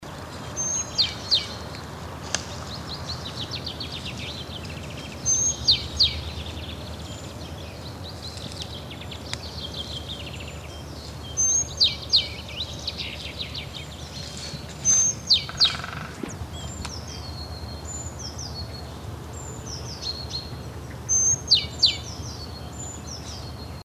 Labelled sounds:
Great Tit (Parus major)
- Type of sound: song
- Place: Dyrehaven, Denmark
- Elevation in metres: 25
- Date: 1983-03-13
- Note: Tape ref. 1A 184-194